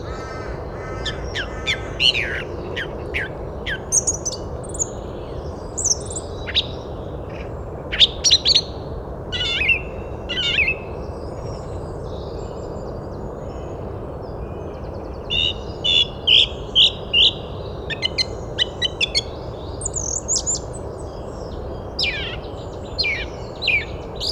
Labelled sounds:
Song Thrush (Turdus philomelos)